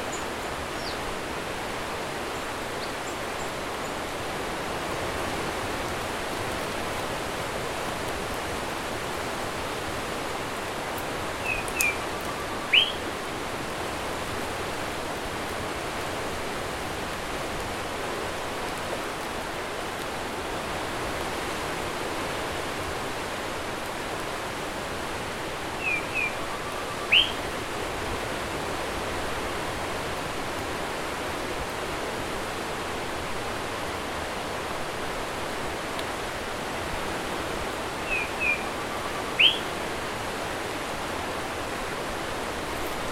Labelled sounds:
Antioquia Wren (Thryophilus sernai)
- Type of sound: song